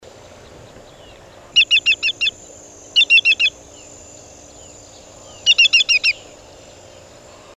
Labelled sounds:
Greater Yellowlegs (Tringa melanoleuca)
- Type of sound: flight call
- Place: Playón Rio Orteguaza - Vereda Canelos, Colombia
- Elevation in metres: 240
- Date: 2021-12-16 07:00